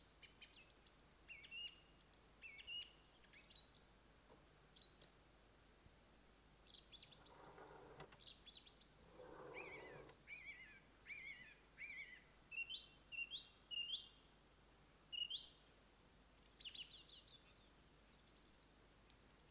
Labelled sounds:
Song Thrush (Turdus philomelos)
- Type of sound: song
- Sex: male
- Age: adult
- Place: Kinloch, Isle of Rum, Scotland, United Kingdom
- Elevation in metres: 10
- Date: 2021-04-14 21:19